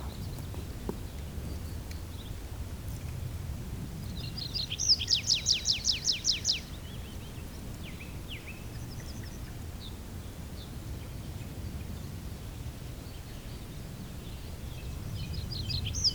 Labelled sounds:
Tree Pipit (Anthus trivialis)
- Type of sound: song